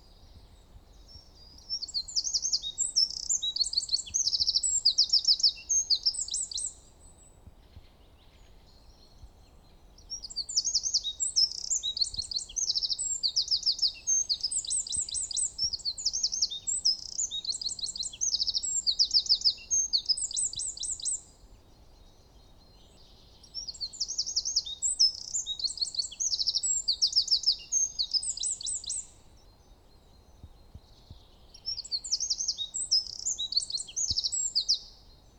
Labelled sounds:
Eurasian Wren (Troglodytes troglodytes)
- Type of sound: song
- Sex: male
- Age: adult
- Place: Berlin, Spandau Forest, Germany
- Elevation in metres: 30
- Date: 2023-03-15 07:00